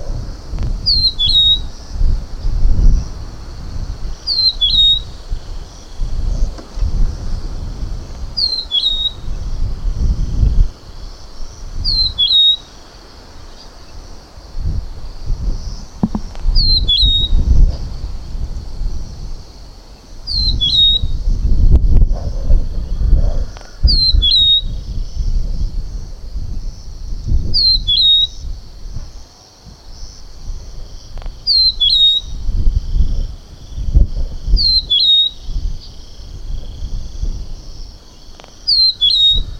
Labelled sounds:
Rufous-naped Lark (Mirafra africana)
- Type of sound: call